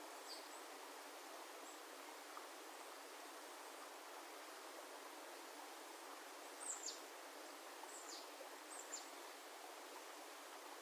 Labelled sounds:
Marsh Tit (Poecile palustris)
- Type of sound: call